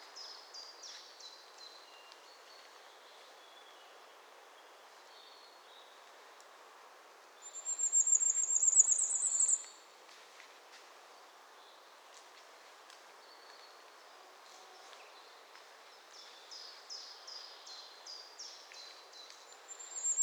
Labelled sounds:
Common Firecrest (Regulus ignicapilla)